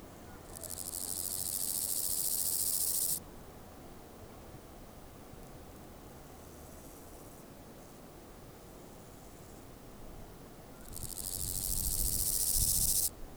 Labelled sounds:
Omocestus raymondi
- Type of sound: calling song
- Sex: male
- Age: adult
- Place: Slope N. Vicdessos, France
- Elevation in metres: 800
- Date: 1993-08-15
- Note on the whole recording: man, vr net weg, 21.9°C, setting:10.0, social: m